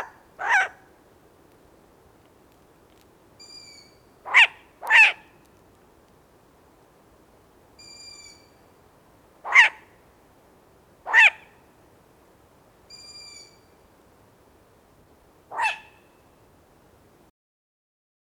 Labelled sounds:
Long-eared Owl (Asio otus)
- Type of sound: alarm call